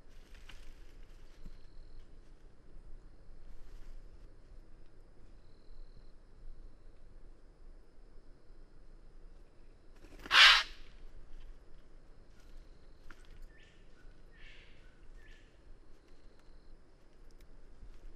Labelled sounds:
Western Parotia (Parotia sefilata)
- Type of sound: call